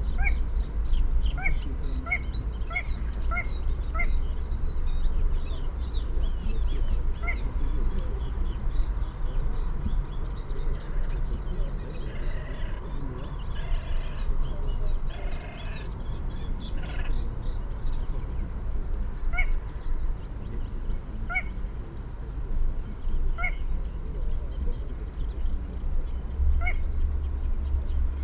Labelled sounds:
Little Crake (Zapornia parva)
- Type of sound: song